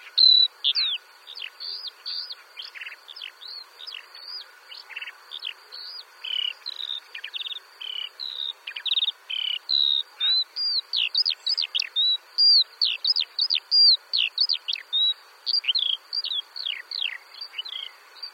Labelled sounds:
Eurasian Skylark (Alauda arvensis)